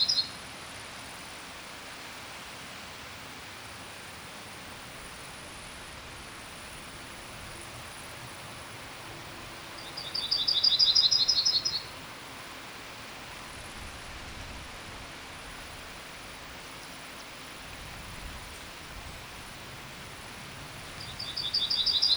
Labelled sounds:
Yellowhammer (Emberiza citrinella)
- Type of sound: song